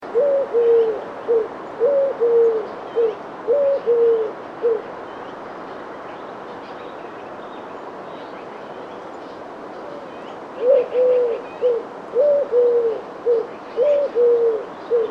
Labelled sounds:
Eurasian Collared Dove (Streptopelia decaocto)
- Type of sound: song
- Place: San Luis Reservoir SRA--Basalt Campground, Merced County, California, United States
- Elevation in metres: 190
- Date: 2015-05-18 17:50